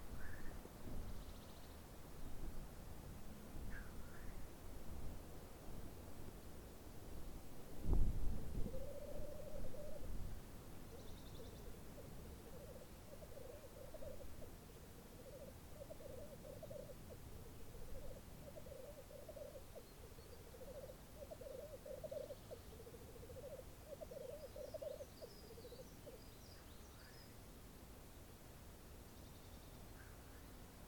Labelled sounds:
Black Grouse (Lyrurus tetrix)
- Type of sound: song